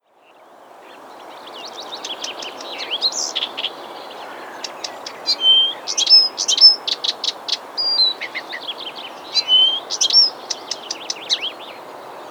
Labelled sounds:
Blyth's Reed Warbler (Acrocephalus dumetorum)
- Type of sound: song
- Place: Vuosaari, Helsinki, Uusimaa, Finland
- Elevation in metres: 50
- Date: 2020-06-09 09:00